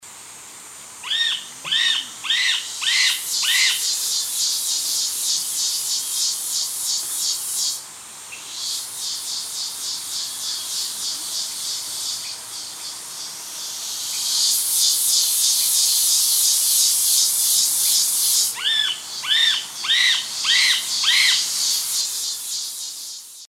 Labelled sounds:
Roadside Hawk (Rupornis magnirostris)
- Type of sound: Chamadas de imaturo
- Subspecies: magniplumis
- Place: Aquidauana, MS. Road to Barra Mansa, Brazil
- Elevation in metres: 174
- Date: 2000-01-11 11:26
- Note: Road to Barra Mansa. Forest edge